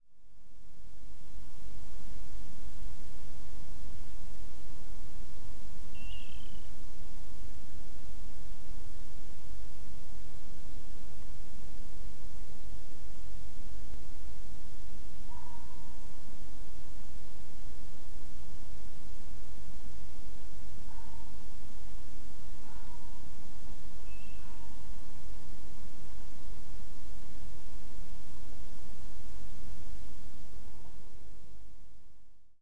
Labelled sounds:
Water Rail (Rallus aquaticus)
- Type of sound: nocturnal flight call
- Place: Robertsfors Ö, Robertsfors Municipality, Västerbottens län, Sweden
- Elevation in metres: 0
- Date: 2023-09-07 03:30